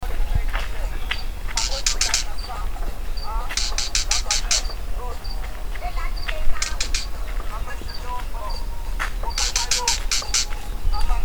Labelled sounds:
Gabela Akalat (Sheppardia gabela)
- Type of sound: call
- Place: Kumbira - Conda area (ANGOLA BIRDING ROUTE), Angola
- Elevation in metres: 900
- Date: 2021-08-28 06:45